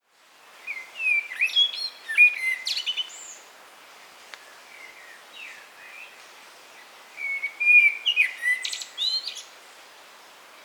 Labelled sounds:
Common Blackbird (Turdus merula)
- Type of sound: song
- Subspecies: cabrerae
- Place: Madeira, Portugal
- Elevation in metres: 800
- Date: 2016-04-29 18:45